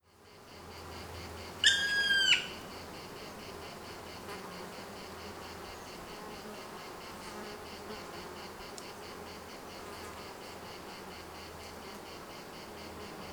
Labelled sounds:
Black Woodpecker (Dryocopus martius)
- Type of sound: call
- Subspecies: martius
- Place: Saint-Julien-en-Beauchêne, Hautes-Alpes, Provence-Alpes-Côte d'Azur, France
- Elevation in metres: 1300
- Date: 2015-07-17 19:00
- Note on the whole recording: Part of a small family group (3-4 birds). A cicada (Cicada orni) calling in the background